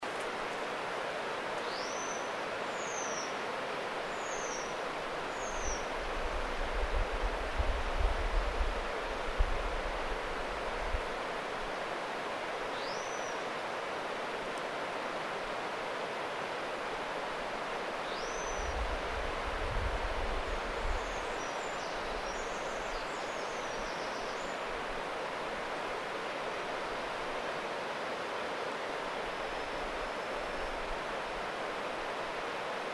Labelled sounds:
Taiwan Whistling Thrush (Myophonus insularis)
- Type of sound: call
- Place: Alishan Township, Chiayi County, Taiwan Province, Taiwan
- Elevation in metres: 3400
- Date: 2015-06-15 14:29
- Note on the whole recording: Typical call but a rarely recorded elevation for this species